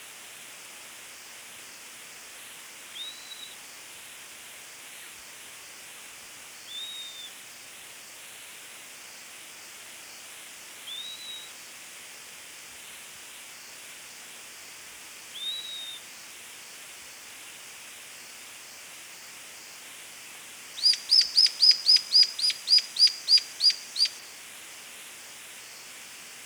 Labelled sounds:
Rough-legged Tyrannulet (Phyllomyias burmeisteri)